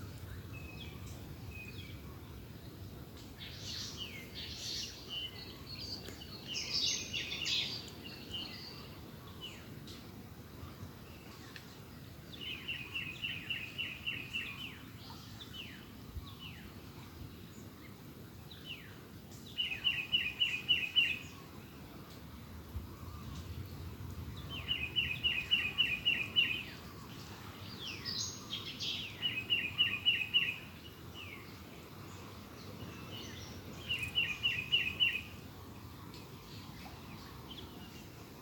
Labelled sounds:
Broad-billed Flycatcher (Myiagra ruficollis)